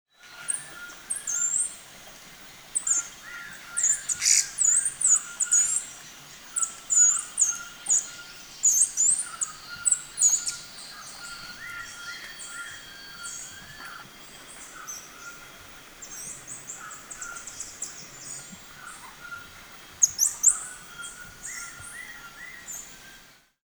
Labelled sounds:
Yellow-shouldered Grosbeak (Parkerthraustes humeralis)
- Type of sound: call, song
- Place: Cristalino Jungle Lodge, MT, Brazil
- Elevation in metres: 200
- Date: 2011-08-24 10:35